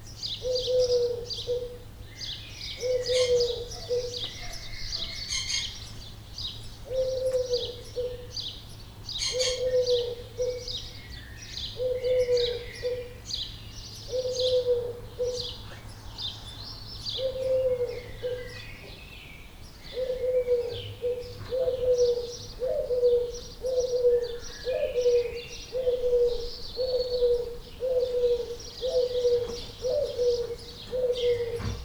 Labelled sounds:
Eurasian Collared Dove (Streptopelia decaocto)